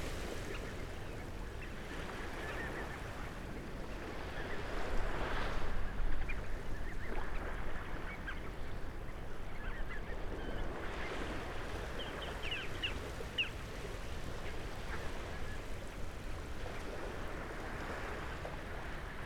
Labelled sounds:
Ruddy Turnstone (Arenaria interpres)
- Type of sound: call